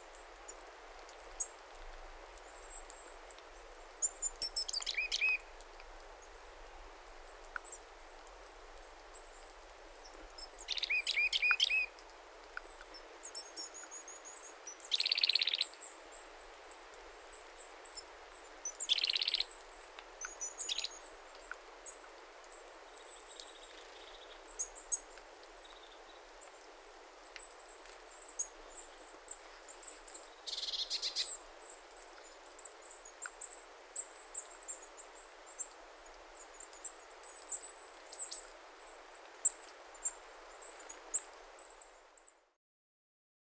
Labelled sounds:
Willow Tit (Poecile montanus)
- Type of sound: call